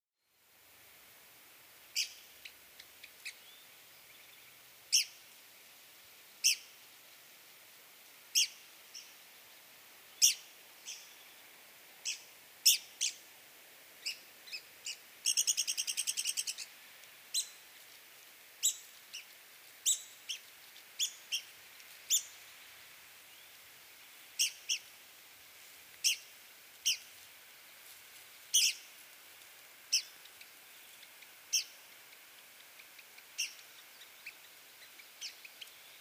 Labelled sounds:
Red-cockaded Woodpecker (Leuconotopicus borealis)
- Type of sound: call, flight call
- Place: Croatan NF, Millis Road area, Carteret County, North Carolina, United States
- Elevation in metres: 10
- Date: 2015-07-08 12:08
- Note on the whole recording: presumed interaction calls along with contact calls and flight calls part of XC269098